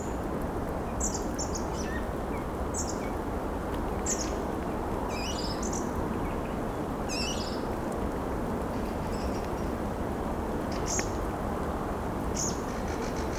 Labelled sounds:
Song Thrush (Turdus philomelos)